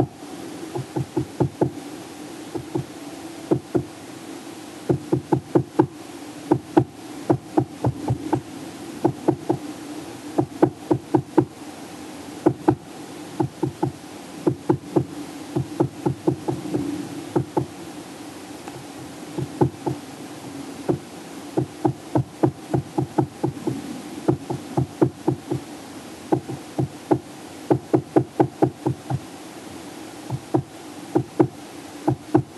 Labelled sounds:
Black Woodpecker (Dryocopus martius)
- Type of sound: drumming